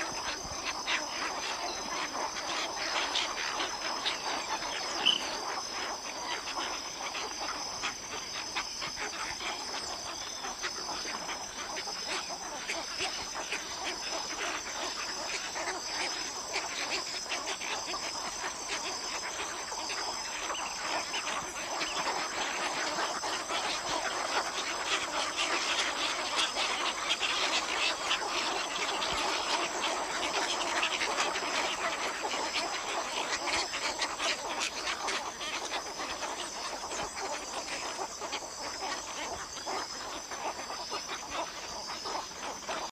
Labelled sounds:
Western Cattle Egret (Bubulcus ibis)
- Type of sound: flock cal